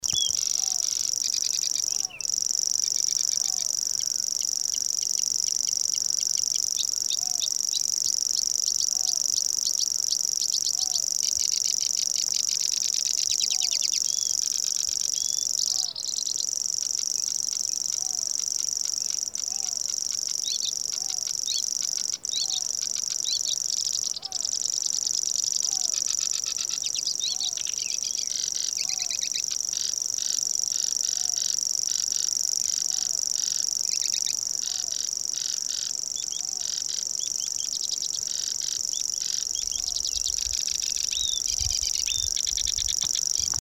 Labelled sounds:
Common Grasshopper Warbler (Locustella naevia)
- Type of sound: song
- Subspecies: naevia
- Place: Vaage, Sandsöy, Möre og Romsdal, Norway
- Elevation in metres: 20
- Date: 2010-05-30